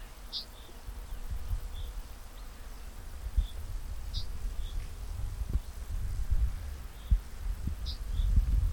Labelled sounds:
Yellowhammer (Emberiza citrinella)
- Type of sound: call
- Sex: male, uncertain
- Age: adult
- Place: Ceillac, Hautes-Alpes, Provence-Alpes-Côte d'Azur, France
- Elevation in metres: 2100
- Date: 2019-07-10 15:30